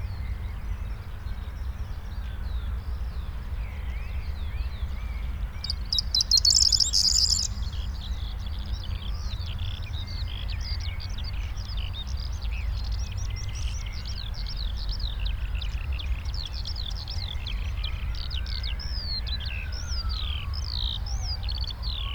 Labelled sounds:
Corn Bunting (Emberiza calandra)